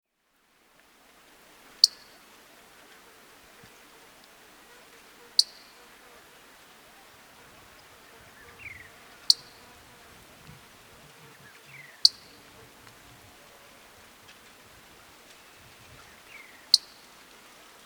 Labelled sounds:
Fork-tailed Flycatcher (Tyrannus savana)
- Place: Karasabai, Guyana
- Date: 2010-11-18